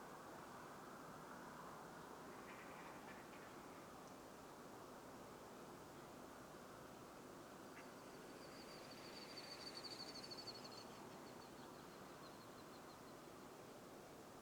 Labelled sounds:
Mallard (Anas platyrhynchos)
- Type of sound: flight call, nocturnal flight call
- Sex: female
- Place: Wijk bij Duurstede, Utrecht, Netherlands
- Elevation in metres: 4
- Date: 2020-04-06 00:22